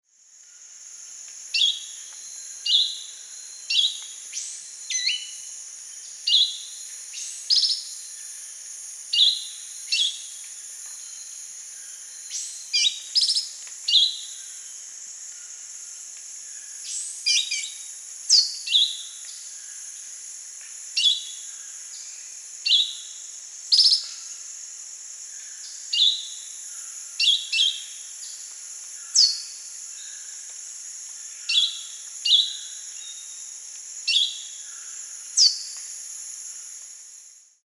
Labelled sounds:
Orange-bellied Euphonia (Euphonia xanthogaster)
- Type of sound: song
- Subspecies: chocoensis
- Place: Esmeraldas: Playa de Oro, foothill zone ca. 7 km E of village, Río Santiago, Ecuador
- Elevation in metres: 300